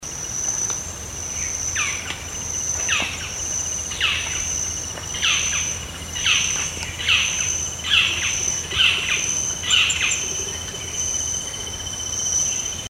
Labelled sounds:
Ultramarine Kingfisher (Todiramphus leucopygius)
- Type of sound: song
- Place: Mt Austen, Guadalcanal, Solomon Islands
- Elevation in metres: 360
- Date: 2006-12-10 06:45